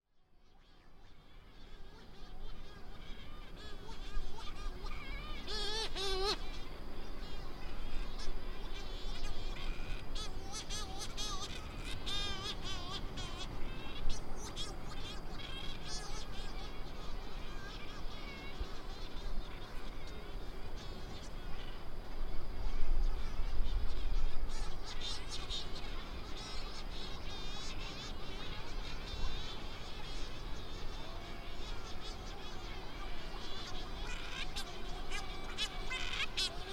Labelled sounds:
Cory's Shearwater (Calonectris borealis)
- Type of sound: flight call
- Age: adult
- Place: Pico da Vigia, Santa Barbara, Portugal
- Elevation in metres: 110
- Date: 2022-07-24 22:00
- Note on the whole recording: Birds calling as starting to arrive at cliffs where nesting; large rafts seen offshore whilst still light